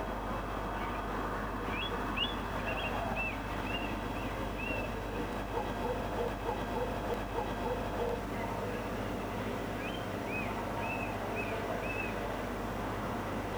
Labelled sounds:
Eurasian Stone-curlew (Burhinus oedicnemus)
- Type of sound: nocturnal flight call
- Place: Plaça Vila VNG - Catalunya, Spain
- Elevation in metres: 20
- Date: 2023-04-12 00:14